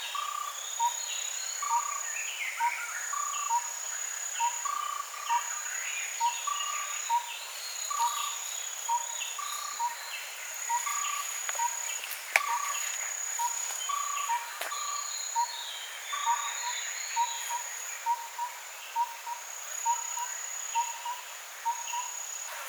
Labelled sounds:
Red-rumped Tinkerbird (Pogoniulus atroflavus)
- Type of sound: call